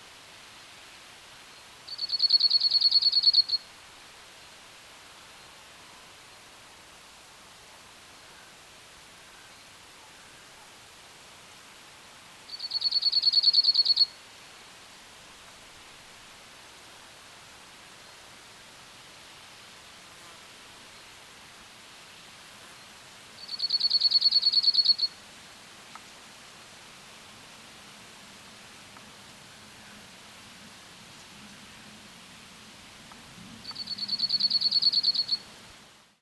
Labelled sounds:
Cirl Bunting (Emberiza cirlus)
- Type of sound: song